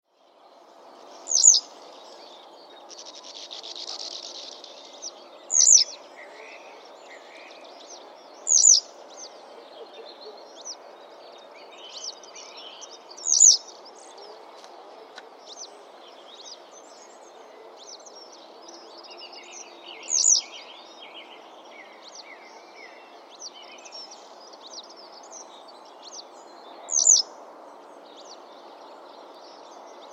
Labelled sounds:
Western Yellow Wagtail (Motacilla flava)
- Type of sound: call
- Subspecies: iberiae
- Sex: male
- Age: adult
- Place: Embalse da Fervenza, Brandomil, Zas, Galicia, Spain
- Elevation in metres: 280
- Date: 2023-04-07 10:30